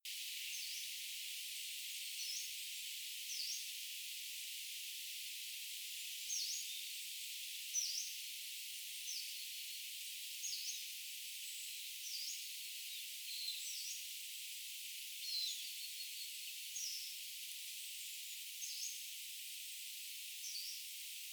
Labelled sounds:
Yellow-browed Warbler (Phylloscopus inornatus)
- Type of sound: call
- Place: Hel, Powiat pucki, pomorskie, Poland
- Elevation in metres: 4
- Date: 2019-09-23 17:00